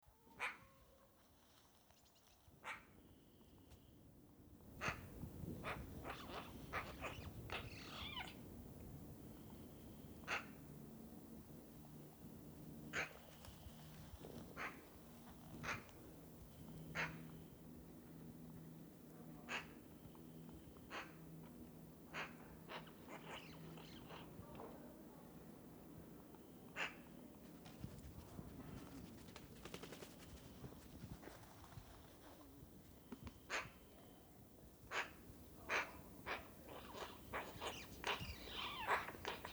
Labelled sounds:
Eurasian Magpie (Pica pica)
- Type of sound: call, song
- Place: Høsbjør, Ringsaker, County of Hedmark, Norway
- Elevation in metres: 150
- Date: 2019-01-17 12:54